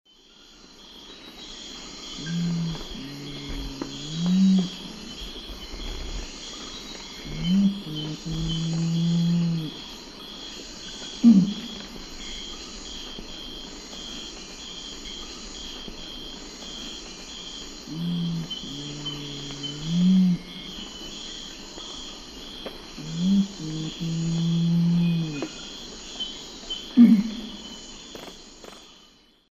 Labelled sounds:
Salvin's Curassow (Mitu salvini)
- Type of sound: song
- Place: Sucumbíos: 'Sacha Lodge', n bank Río Napo, Ecuador
- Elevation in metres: 220